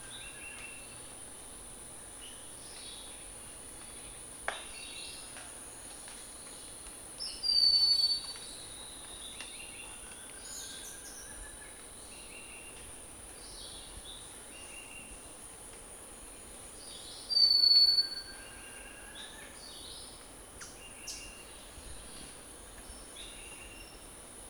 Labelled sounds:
Southern Nightingale-Wren (Microcerculus marginatus)
- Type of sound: song